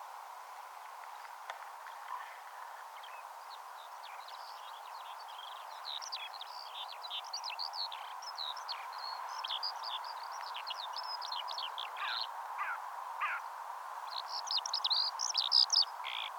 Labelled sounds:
Eurasian Skylark (Alauda arvensis)
- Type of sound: song